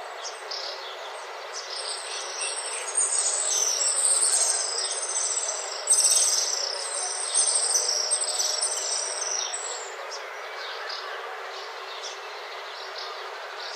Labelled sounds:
Little Swift (Apus affinis)
- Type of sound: flight call